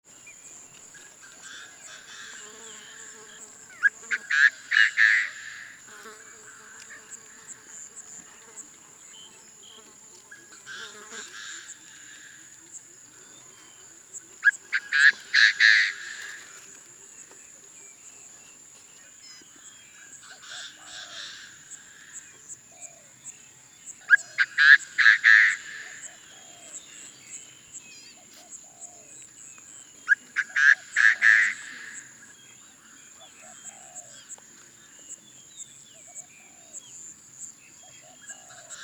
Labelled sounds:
Chinese Francolin (Francolinus pintadeanus)
- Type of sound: song
- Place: Tmat Boey, Preah Vihear Province, Cambodia
- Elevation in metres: 70
- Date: 2012-12-27 17:32